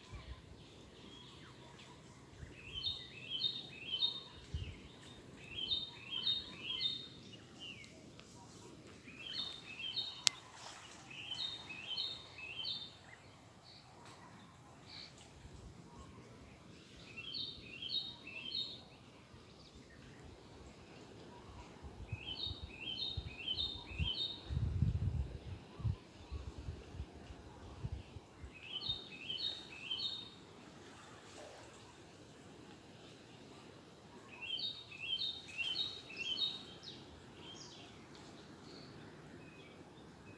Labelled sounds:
Broad-billed Flycatcher (Myiagra ruficollis)